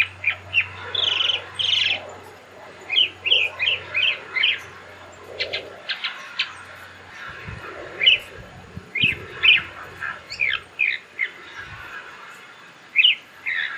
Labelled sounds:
Chalk-browed Mockingbird (Mimus saturninus)
- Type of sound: song